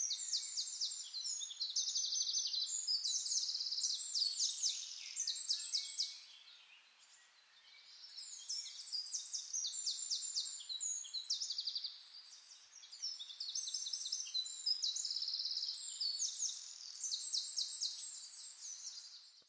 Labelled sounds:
Eurasian Wren (Troglodytes troglodytes)
- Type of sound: song